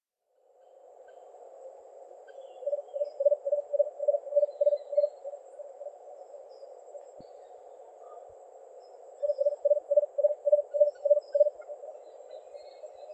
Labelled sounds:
Lemon-throated Barbet (Eubucco richardsoni)
- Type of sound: song
- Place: Manu Amazonia Lodge, Cuzco, Peru
- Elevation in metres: 200
- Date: 2009-07-21 11:30
- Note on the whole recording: ID certainty 100%. (Archiv. tape 542 side A track 97 seq. A)